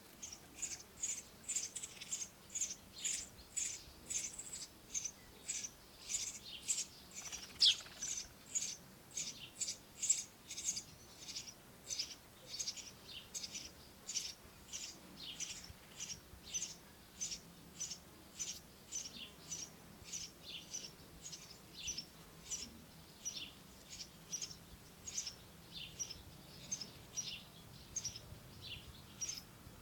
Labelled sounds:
Eurasian Tree Sparrow (Passer montanus)
- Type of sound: call
- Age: adult, nestling
- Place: Gmina Krzemieniewo (near Bojanice), leszczyński, Wielkopolskie, Poland
- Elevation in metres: 100
- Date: 2022-07-22 08:04
- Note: Small orchard in a small village. Nestlings in a nest box placed on a birch. During feeding by adult bird. Insects. Left recorder Zoom H5+Sennheiser MKE 600. No edit. The same birds as on XC741691, XC741692